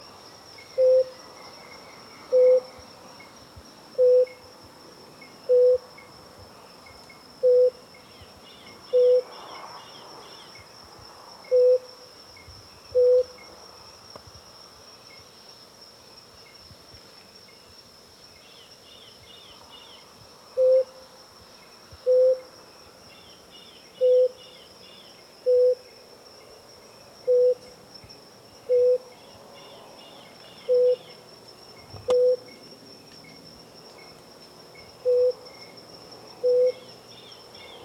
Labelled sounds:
Blue Ground Dove (Claravis pretiosa)
- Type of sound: song
- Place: Chapada de Araripe, Ceará, Brazil
- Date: 2004-01-30 09:15
- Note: ID certainty 100%. (Archiv. tape 305 side A track 33 seq. A)